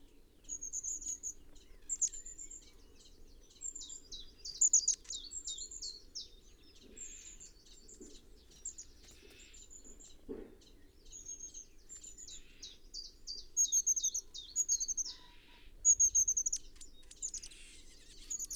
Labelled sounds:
Common Chiffchaff (Phylloscopus collybita)
- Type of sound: song